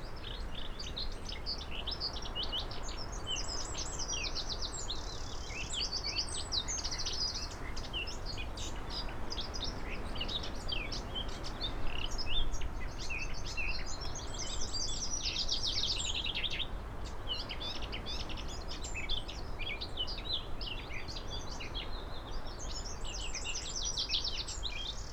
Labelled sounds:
Common Chaffinch (Fringilla coelebs)